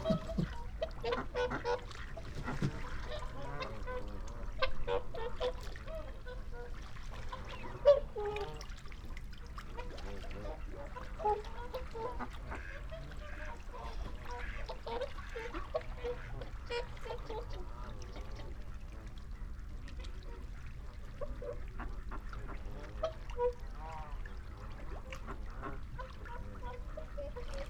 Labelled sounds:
Whooper Swan (Cygnus cygnus)